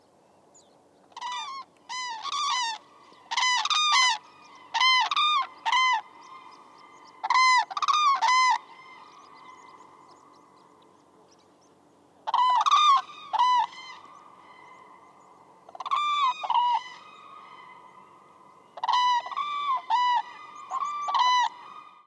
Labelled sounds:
Common Crane (Grus grus)
- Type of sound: call
- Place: Degernäs, Umeå, Västerbottens län, Sweden
- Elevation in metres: 10
- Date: 2018-09-02 07:30